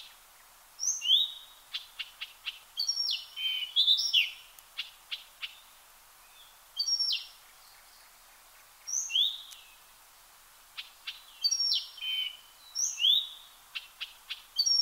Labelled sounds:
Blyth's Reed Warbler (Acrocephalus dumetorum)